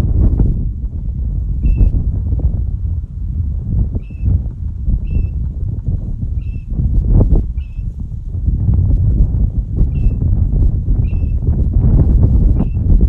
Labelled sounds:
Loggerhead Shrike (Lanius ludovicianus)
- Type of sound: call